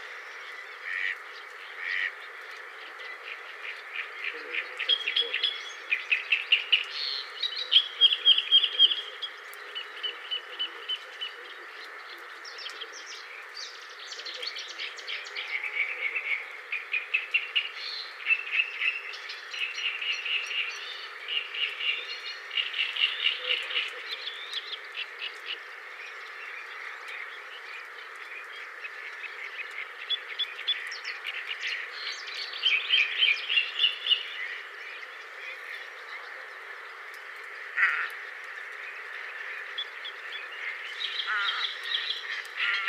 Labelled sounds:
Great Reed Warbler (Acrocephalus arundinaceus)
- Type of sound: song